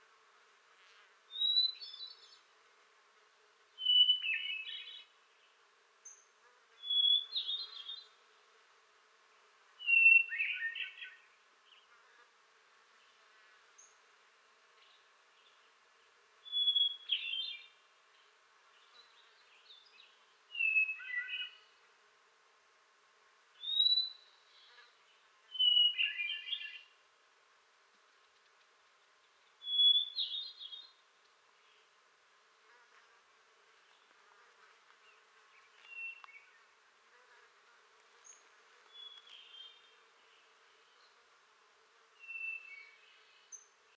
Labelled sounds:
Hermit Thrush (Catharus guttatus)
- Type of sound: song